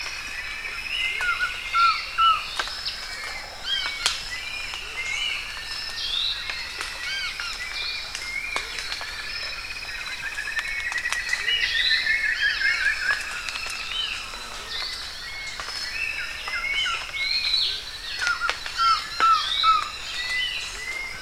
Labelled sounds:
Collared Trogon (Trogon collaris)
- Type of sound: song
- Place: Rio Cristalino Jungle Lodge, Mato Grosso, Brazil
- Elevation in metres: 200
- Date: 2005-07-23 06:30